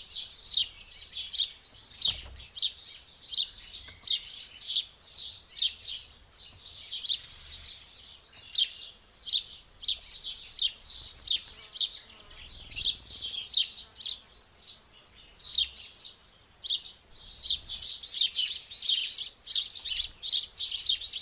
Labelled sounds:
House Sparrow (Passer domesticus)